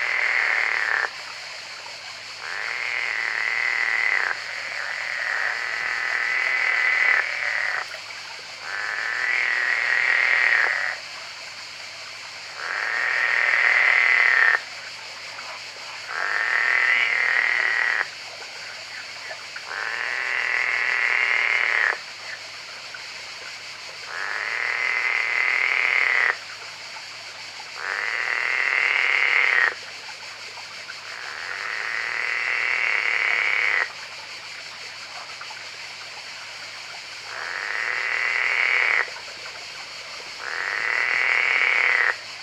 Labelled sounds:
Pool Frog (Pelophylax lessonae)
- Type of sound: advertisement call